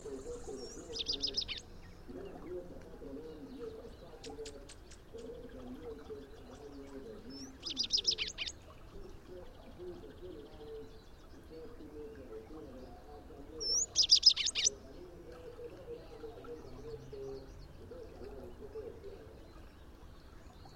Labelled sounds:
Oaxaca Sparrow (Aimophila notosticta)
- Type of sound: song
- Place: San Augustin Etla, camino al bosque, Mexico
- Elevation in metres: 1900
- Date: 2015-07-07 08:00